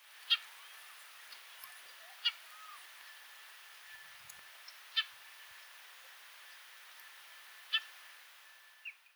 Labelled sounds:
Cape Verde Warbler (Acrocephalus brevipennis)
- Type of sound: call
- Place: Barragem de Poliao, São Lourenço dos Órgãos, Cape Verde
- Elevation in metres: 110
- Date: 2018-03-05 13:00
- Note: Two birds present, one calling